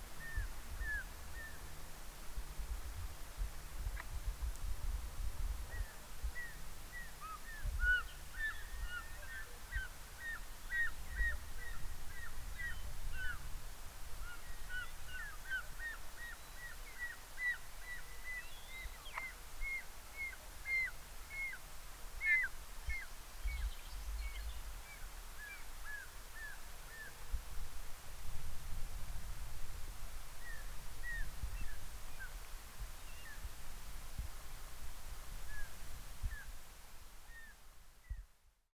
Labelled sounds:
Short-toed Snake Eagle (Circaetus gallicus)
- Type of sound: call